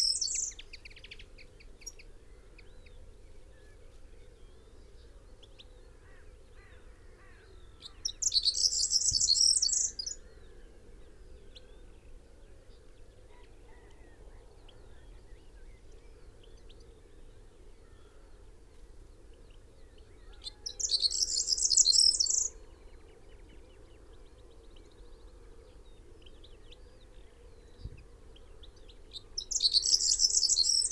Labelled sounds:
Corn Bunting (Emberiza calandra)